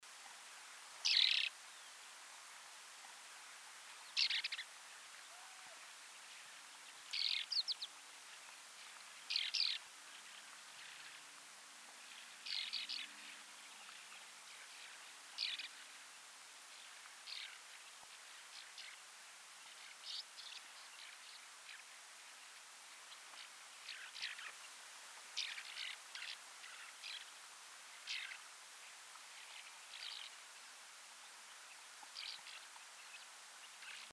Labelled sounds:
Turkestan Short-toed Lark (Alaudala heinei)
- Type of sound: flight call
- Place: سكاكا, منطقة الجوف NNE of Al Shalbub Sakaka, Saudi Arabia
- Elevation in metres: 700
- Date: 2021-12-10 08:24